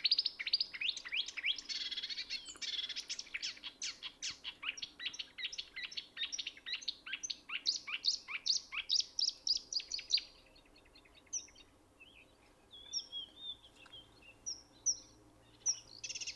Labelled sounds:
Marsh Warbler (Acrocephalus palustris)
- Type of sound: song